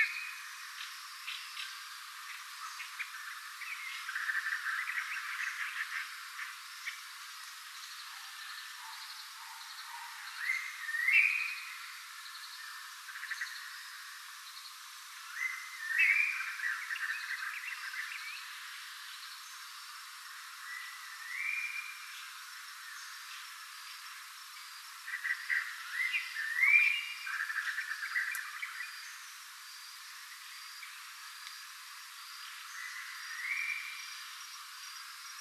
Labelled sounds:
Tanzanian Illadopsis (Illadopsis distans)
- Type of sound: song